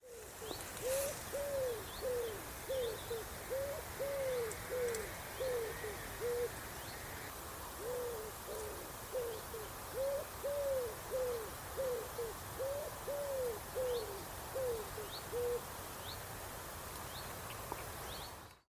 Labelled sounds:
Common Wood Pigeon (Columba palumbus)
- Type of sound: call
- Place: Estuário do Âncora, Caminha, Viana do Castelo, Portugal
- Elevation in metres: 0
- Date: 2022-02-28 16:59